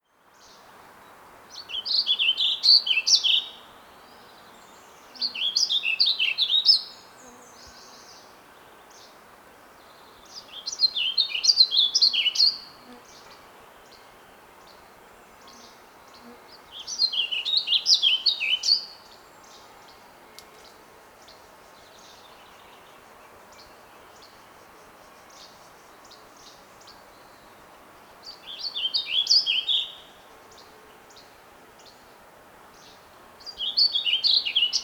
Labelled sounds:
Warbling Vireo (Vireo gilvus)
- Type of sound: song
- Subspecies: swainsoni
- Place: Sheep River Ridge, Okotoks, Alberta, Canada
- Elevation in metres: 1100
- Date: 2018-06-29 08:44